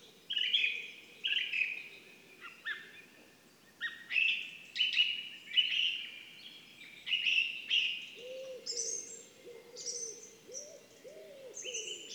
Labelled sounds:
Song Thrush (Turdus philomelos)
- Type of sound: song